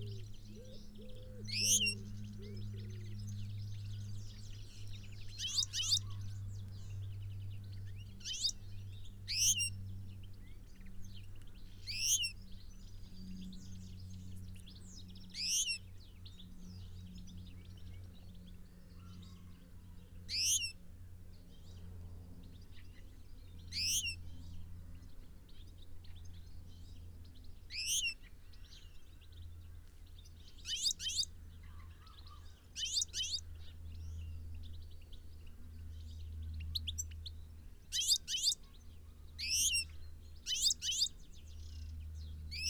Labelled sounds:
European Goldfinch (Carduelis carduelis)